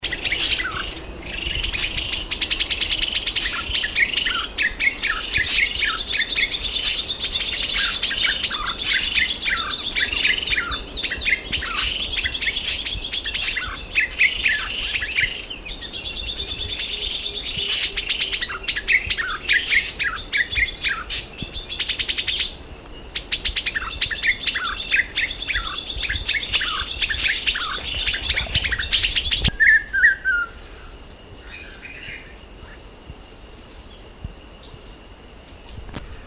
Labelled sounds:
Grey-headed Bristlebill (Bleda canicapillus)
- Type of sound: call, song
- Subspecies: canicapillus
- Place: Kakum National Park, Ghana
- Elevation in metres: 100
- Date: 2010-03-02
- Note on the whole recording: Two birds singing back and forth for about five minutes then one moving towards the other in clear view over the trail